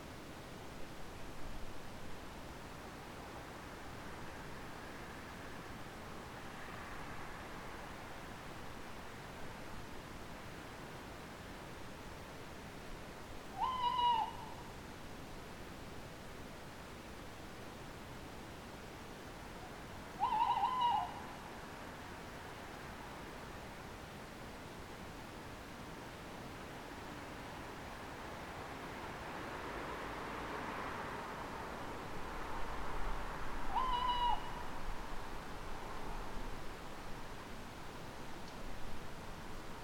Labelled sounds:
Tawny Owl (Strix aluco)